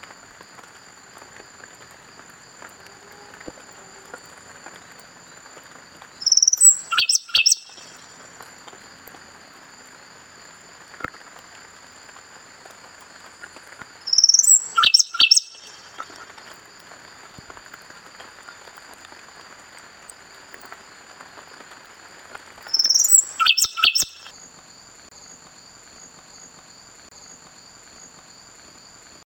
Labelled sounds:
Bay Wren (Cantorchilus nigricapillus)
- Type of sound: song